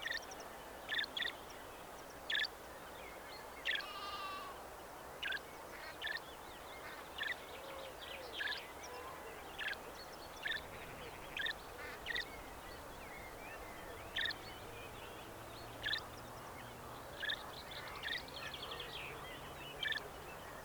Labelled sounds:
Great Grey Shrike (Lanius excubitor)